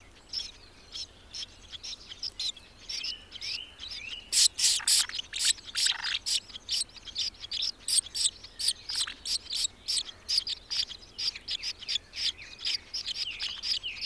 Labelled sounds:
Common House Martin (Delichon urbicum)
- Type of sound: begging call, call, hatchling or nestling
- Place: near Colwell, Northumberland, England, United Kingdom
- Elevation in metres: 200
- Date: 1997-06-15 06:00